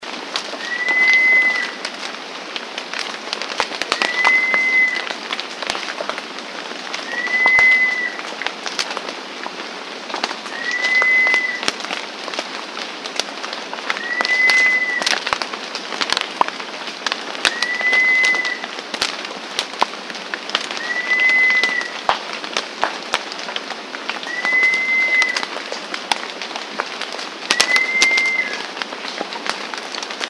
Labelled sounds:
Bicolored Antpitta (Grallaria rufocinerea)
- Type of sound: song
- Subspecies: rufocinerea
- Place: RNA El Mirador, Génova, Quindío, Colombia
- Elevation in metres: 3250
- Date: 2007-02-19 14:04